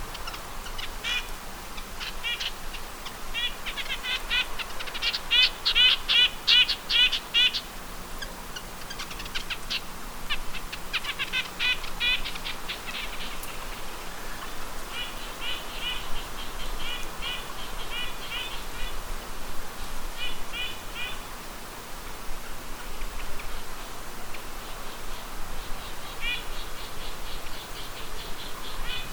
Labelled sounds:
Red-breasted Nuthatch (Sitta canadensis)
- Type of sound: call